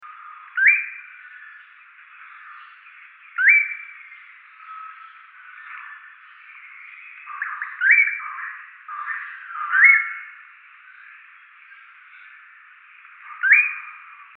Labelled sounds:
Long-tailed Manakin (Chiroxiphia linearis)
- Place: Santa Rosa National Park, Costa Rica
- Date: 2006-05-01